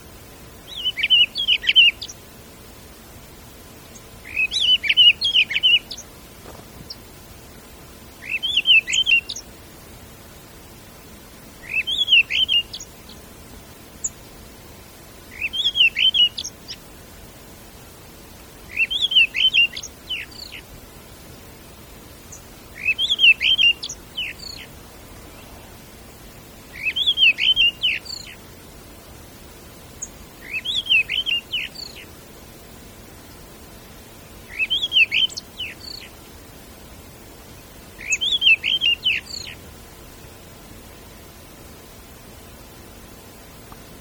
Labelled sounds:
Chiguanco Thrush (Turdus chiguanco)
- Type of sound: song